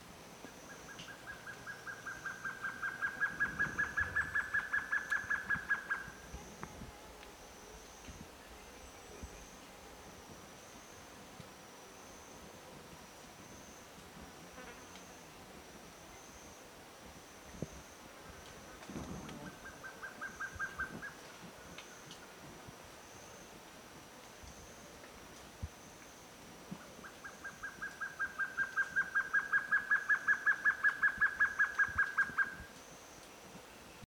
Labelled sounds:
Guianan Trogon (Trogon violaceus)
- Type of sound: song